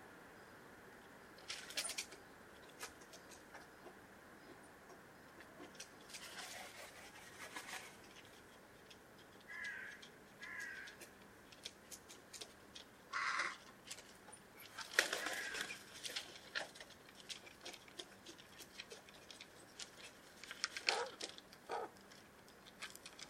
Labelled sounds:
Hooded Crow (Corvus cornix)